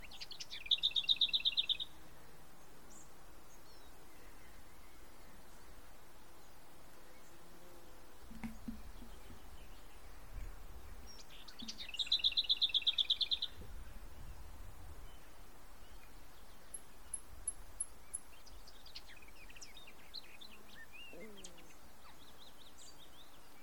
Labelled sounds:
Lesser Whitethroat (Curruca curruca)
- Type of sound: song
- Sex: male
- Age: adult
- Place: Dalnahaitnach, Highland Council, Scotland, United Kingdom
- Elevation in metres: 320
- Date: 2021-06-19 14:30
- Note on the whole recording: Picked up by firstly its song and then located high in the pines for excellent views